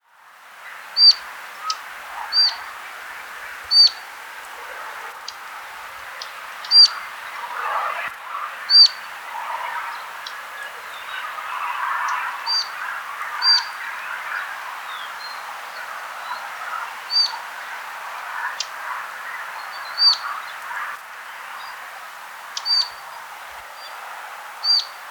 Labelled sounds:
Collared Flycatcher (Ficedula albicollis)
- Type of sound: call
- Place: Har Hanegev Hadromi, Be'er Sheva, South District, Israel
- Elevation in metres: 400
- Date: 2016-04-13 14:03